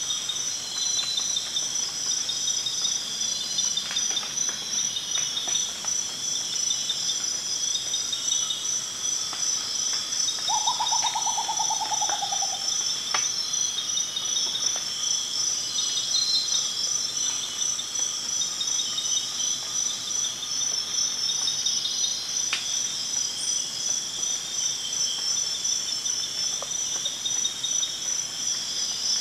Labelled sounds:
Rufous Potoo (Nyctibius bracteatus)
- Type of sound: song